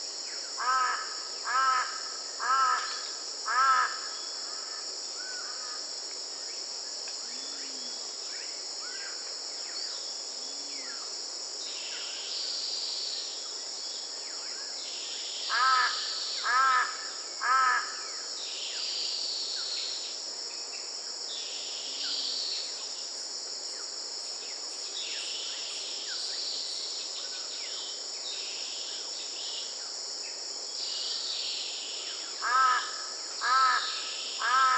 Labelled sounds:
Large-billed Crow (Corvus macrorhynchos)
- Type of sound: call